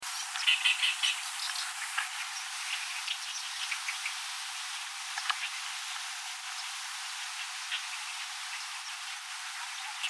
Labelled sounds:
Oriental Reed Warbler (Acrocephalus orientalis)
- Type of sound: call
- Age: juvenile
- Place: Dongtan Nature Reserve, Chongming Island, Jiangsu Province, China
- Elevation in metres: 0
- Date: 2012-06-10 12:00